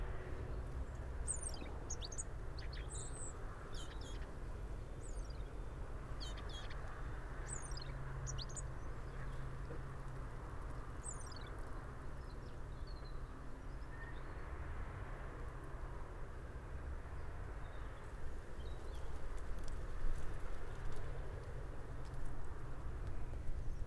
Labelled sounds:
European Robin (Erithacus rubecula)
- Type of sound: song
- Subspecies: melophilus
- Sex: male
- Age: adult
- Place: Ryedale District, (near Helperthorpe), North Yorkshire, England, United Kingdom
- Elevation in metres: 80
- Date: 2020-10-27 06:50